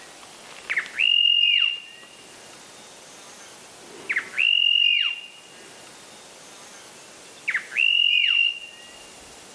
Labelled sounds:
Brubru (Nilaus afer)
- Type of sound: call
- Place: Koster, Bojanala, North West, South Africa
- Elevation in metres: 1100
- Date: 2015-09-18 09:30
- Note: A pair calling in duet from a tall tree beside a road